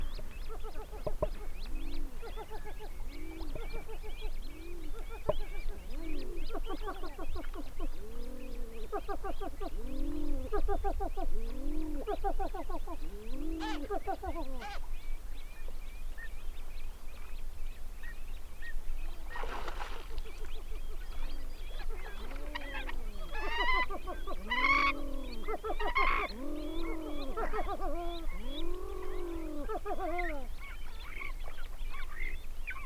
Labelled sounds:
Giant Coot (Fulica gigantea)
- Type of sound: call, song
- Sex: female, male
- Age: juvenile
- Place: Laguna Turquiri, Bolivia
- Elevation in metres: 4270
- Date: 2013-02-18 20:00
- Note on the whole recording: Vocalizations of males, females, and juveniles, recorded after dark. A total of about 240 birds on the lake (seen the following day)